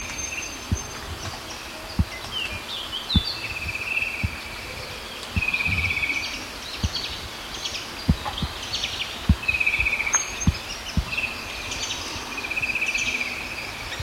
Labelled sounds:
Damar Flycatcher (Ficedula henrici)
- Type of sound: song
- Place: Wulur, Damar Island, Southwest Maluku, Indonesia
- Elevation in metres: 300
- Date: 2001-08-18 09:00
- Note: Cacophony, with a couple of notes from Damar flycatcher